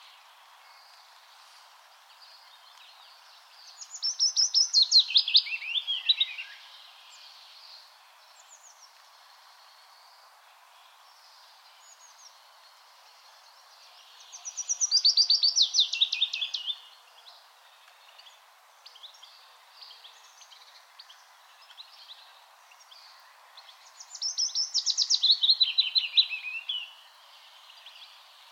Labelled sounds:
Willow Warbler (Phylloscopus trochilus)
- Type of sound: song
- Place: Gålö, Stockholm County, Sweden
- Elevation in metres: 10
- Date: 2019-05-12 10:30